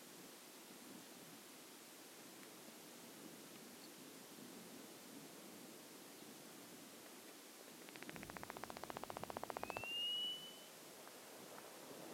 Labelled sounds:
Eastern Clapper Lark (Mirafra fasciolata)
- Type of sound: song